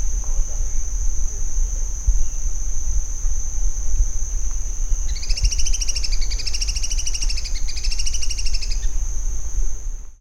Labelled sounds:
Gold-ringed Tanager (Bangsia aureocincta)
- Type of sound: song